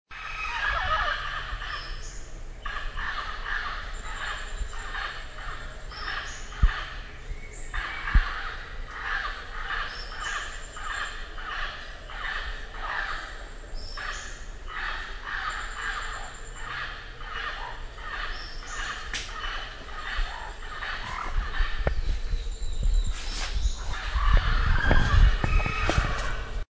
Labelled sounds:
Southern Mealy Amazon (Amazona farinosa)
- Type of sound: call
- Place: Tucuruí dam, right margin of the lake, state of Pará, Brazil
- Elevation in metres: 50
- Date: 2006-05-13 08:00